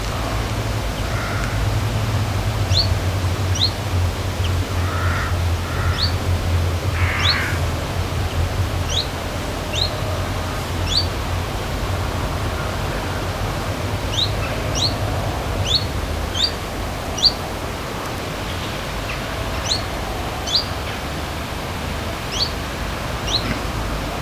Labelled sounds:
Common Chiffchaff (Phylloscopus collybita)
- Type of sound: call
- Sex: male
- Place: Broadland District (near Haveringland), Norfolk, England, United Kingdom
- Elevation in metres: 40
- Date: 2022-10-01 09:00
- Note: More recordings of this bird at same time and location uploaded